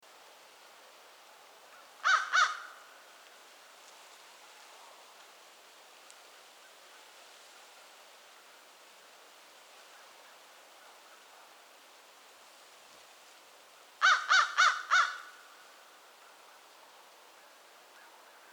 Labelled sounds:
American Crow (Corvus brachyrhynchos)
- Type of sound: call
- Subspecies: brachyrhynchos
- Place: Cobb Lake area, Norvell Township, Jackson County, Michigan, United States
- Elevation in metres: 300
- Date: 2017-02-25 13:33